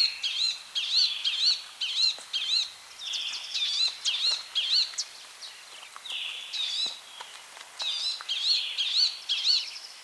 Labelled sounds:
Palestine Sunbird (Cinnyris osea)